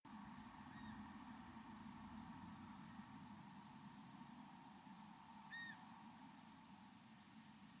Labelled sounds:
Common Gull (Larus canus)
- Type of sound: call
- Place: Great Britain (near Kintore), Aberdeenshire, Scotland, United Kingdom
- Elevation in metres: 60
- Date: 2020-09-24 00:22
- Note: Part of overnight recording with Tascam DR-05X in village near busy dual carriageway, 1500Hz 6db filter applied to file. Some elements- but not all of coot?